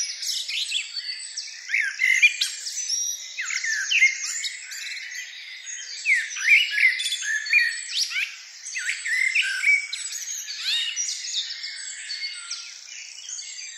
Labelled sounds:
Common Blackbird (Turdus merula)
- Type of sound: song